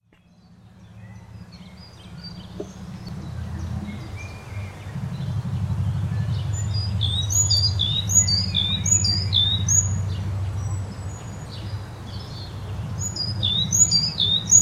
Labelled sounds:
Great Tit (Parus major)
- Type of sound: call, song
- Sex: male
- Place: Wrocław, Park Szczytnicki, Wrocław County, Lower Silesian Voivodeship, Poland
- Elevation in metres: 130
- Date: 2013-05-20 14:00